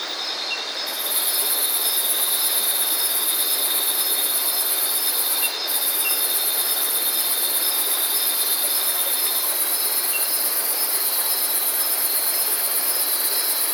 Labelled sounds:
Band-bellied Owl (Pulsatrix melanota)
- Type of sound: song